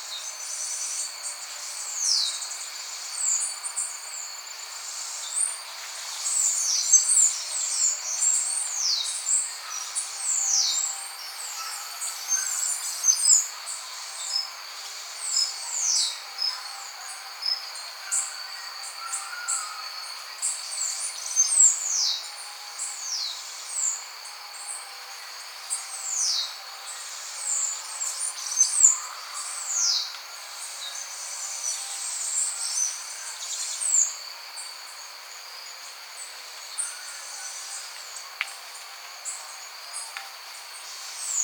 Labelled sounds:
Bananaquit (Coereba flaveola)
- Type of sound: song